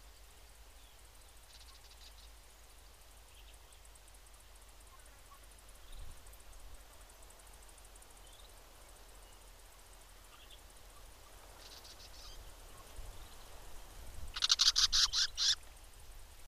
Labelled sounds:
Woodchat Shrike (Lanius senator)
- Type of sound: begging call